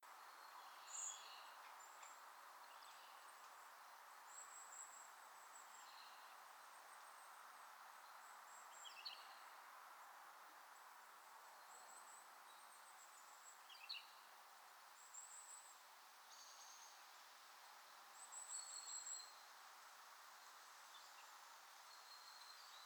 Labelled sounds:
Woodlark (Lullula arborea)
- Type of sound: flight call
- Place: Hov, Uppsala, Uppsala län, Sweden
- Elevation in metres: 30
- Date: 2017-10-10 07:04